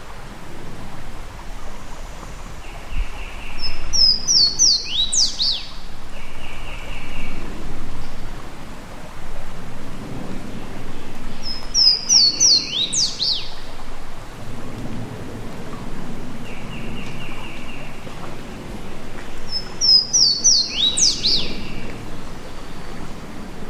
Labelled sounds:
Swainson's Warbler (Limnothlypis swainsonii)
- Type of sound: song